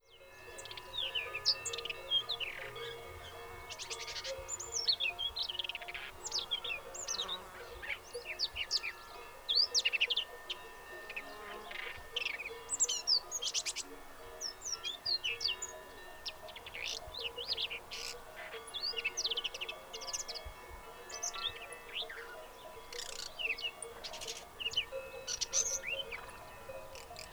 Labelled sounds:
Whinchat (Saxicola rubetra)
- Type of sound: song
- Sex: male
- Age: adult
- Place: Camín Real de la Mesa (near El Puerto), Asturias, Principado de Asturias, Spain
- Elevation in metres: 1500
- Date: 2023-04-16 15:45